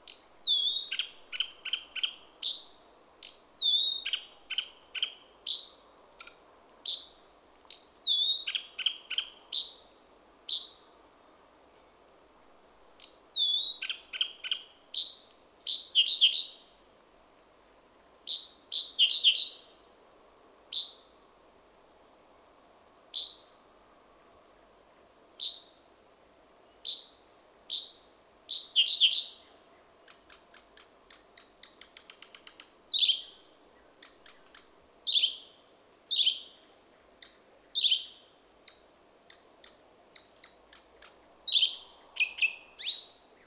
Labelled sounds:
Blyth's Reed Warbler (Acrocephalus dumetorum)